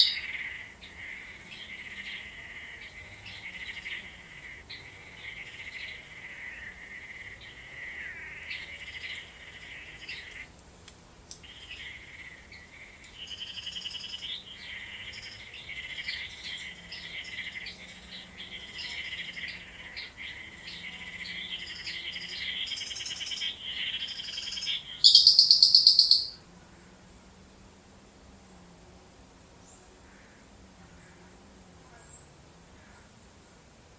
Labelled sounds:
Blue Manakin (Chiroxiphia caudata)